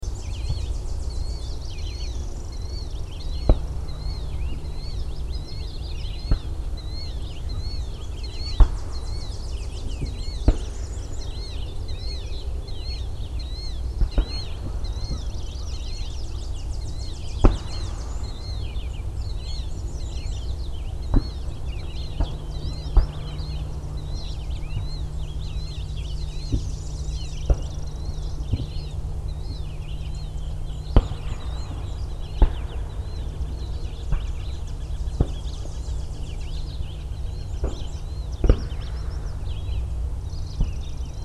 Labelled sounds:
Killdeer (Charadrius vociferus)
- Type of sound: call
- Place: Wood Buffalo (near Fort McMurray), Division No. 16, Alberta, Canada
- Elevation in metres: 260
- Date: 2013-06-26 06:00